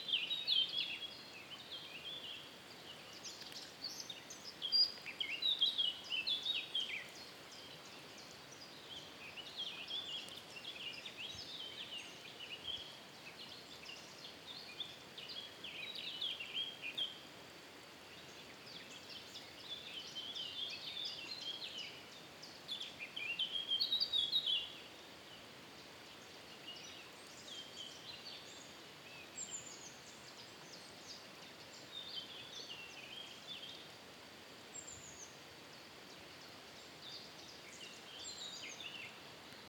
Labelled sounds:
Eurasian Blackcap (Sylvia atricapilla)
- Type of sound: song